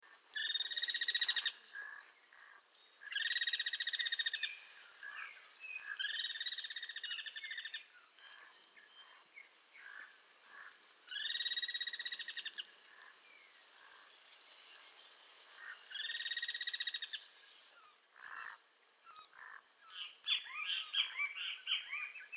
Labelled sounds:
Guira Cuckoo (Guira guira)
- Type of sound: call, song
- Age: adult
- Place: Barba Azul Nature Reserve, Beni, Bolivia
- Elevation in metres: 150
- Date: 2021-11-12 10:04
- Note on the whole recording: primarily loud trills, also includes the frequent low croaks, e.g., after 0:34; multiple birds, at least three; interval shortened at 0:18